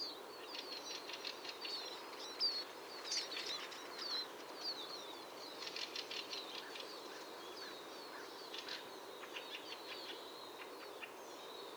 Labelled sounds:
Eurasian Siskin (Spinus spinus)